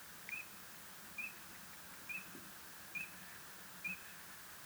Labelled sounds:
Eurasian Teal (Anas crecca)
- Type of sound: call
- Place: Suedsee, Laupheim, Biberach, Tübingen, Baden-Württemberg, Germany
- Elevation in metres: 500
- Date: 2023-12-12 09:07